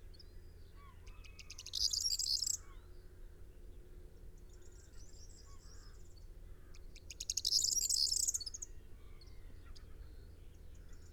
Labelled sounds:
Corn Bunting (Emberiza calandra)
- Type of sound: song